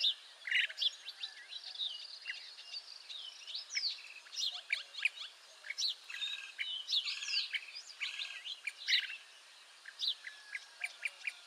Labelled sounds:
Brown-crested Flycatcher (Myiarchus tyrannulus)